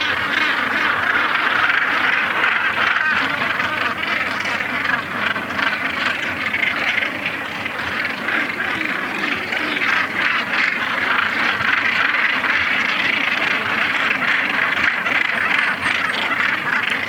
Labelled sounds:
Northern Gannet (Morus bassanus)
- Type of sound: call